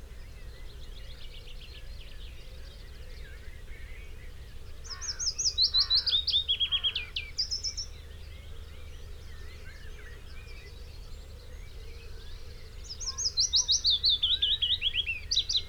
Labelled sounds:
Willow Warbler (Phylloscopus trochilus)
- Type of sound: song